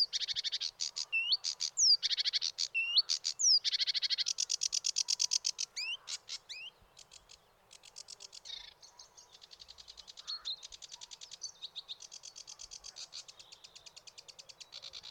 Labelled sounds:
Sedge Warbler (Acrocephalus schoenobaenus)
- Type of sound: song